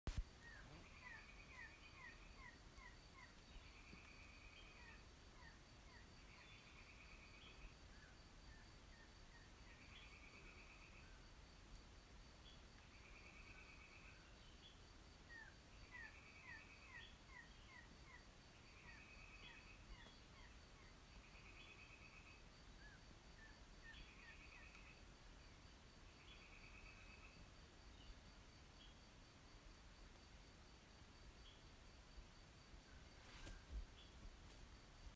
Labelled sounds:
Uniform Antshrike (Thamnophilus unicolor)
- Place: Los Encuentros, Yantzaza, Provincia de Zamora Chinchipe, Ecuador
- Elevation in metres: 1550
- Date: 2021-02-16 06:30